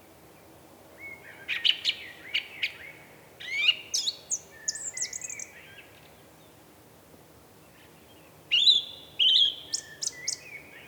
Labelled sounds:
Song Thrush (Turdus philomelos)
- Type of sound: song